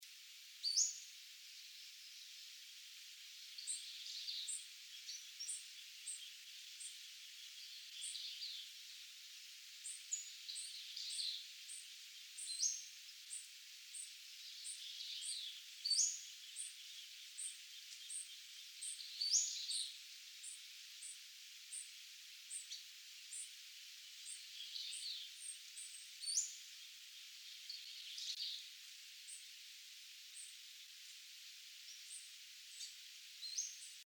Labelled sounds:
Pacific-slope Flycatcher (Empidonax difficilis)
- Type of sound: male position notes
- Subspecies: difficilis
- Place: Old Mission Dam, San Diego River, San Diego County, United States
- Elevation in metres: 90
- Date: 1995-07-08